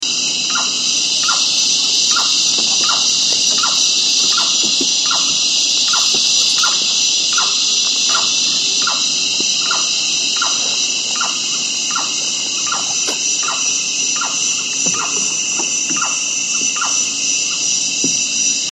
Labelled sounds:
Brown Nightjar (Veles binotatus)
- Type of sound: song
- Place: Kakum National Park, Ghana
- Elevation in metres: 170
- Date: 2014-02-23 18:30
- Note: From the conopy walk